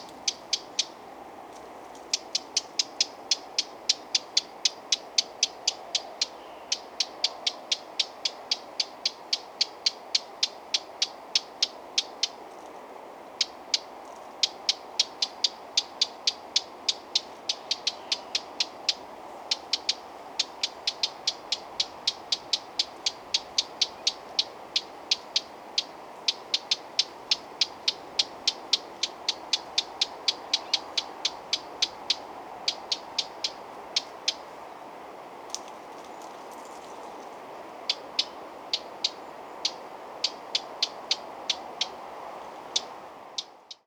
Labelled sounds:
Eastern Subalpine Warbler (Curruca cantillans)
- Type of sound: alarm call